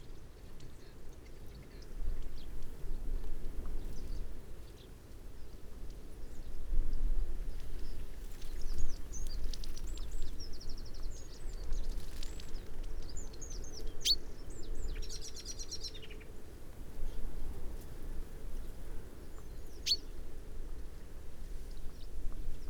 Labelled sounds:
Corn Bunting (Emberiza calandra)
- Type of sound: call, flight call
- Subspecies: calandra
- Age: adult
- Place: Ryedale District (near West Lutton), North Yorkshire, England, United Kingdom
- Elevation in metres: 100
- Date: 2021-11-07 06:52